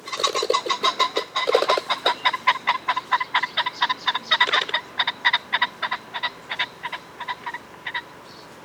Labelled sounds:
Common Pheasant (Phasianus colchicus)
- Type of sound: flight call
- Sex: male
- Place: Padule di Scarlino, Grosseto, Italy
- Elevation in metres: 0
- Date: 2007-11-08 11:30